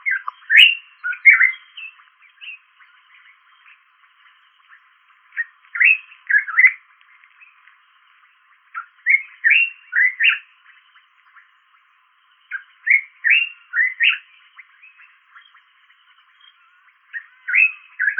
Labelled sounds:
Dark-capped Bulbul (Pycnonotus tricolor)
- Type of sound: call
- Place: uMhlathuze Municipality (near Richards Bay), (South) Uthungulu DC, KwaZulu-Natal, South Africa
- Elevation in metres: 30
- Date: 2018-11-09 10:30